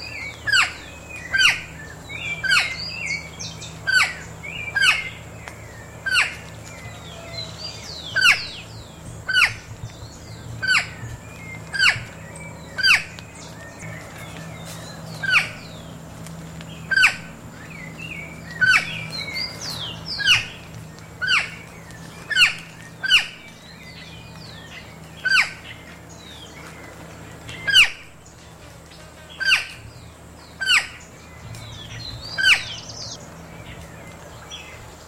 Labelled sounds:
Plush-crested Jay (Cyanocorax chrysops)
- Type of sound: call